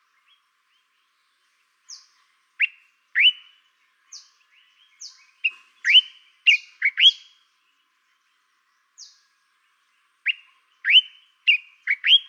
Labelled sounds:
Common Bulbul (Pycnonotus barbatus)
- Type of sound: song